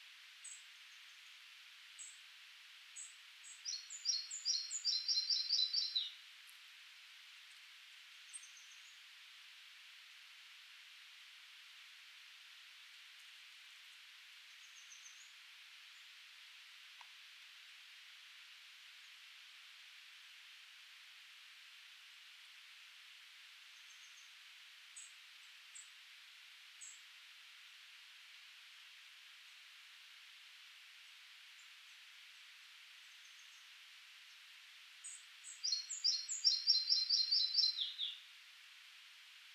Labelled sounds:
Red-breasted Flycatcher (Ficedula parva)
- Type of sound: song